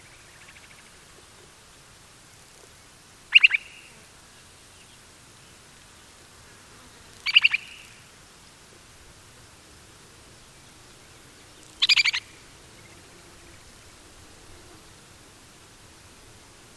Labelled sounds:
Upland Sandpiper (Bartramia longicauda)
- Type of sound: call
- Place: Kinsley-Hunt Road, Huron National Forest, Ogemaw, Michigan, United States
- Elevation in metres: 360
- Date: 2013-06-22 14:57
- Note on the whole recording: Bird was perched on snag. Filtered below 500 Hz. Brushy field with some remaining snags. Appeared to be adult bird. Second bird was sometimes calling in response to this bird. Very occasional "wolf" whistle calls were given, none on this clip